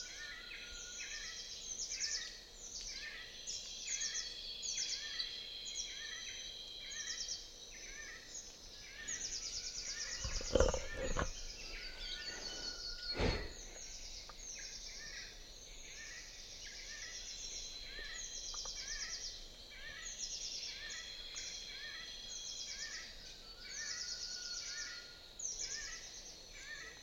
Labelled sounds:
Chestnut-capped Flycatcher (Erythrocercus mccallii)
- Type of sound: song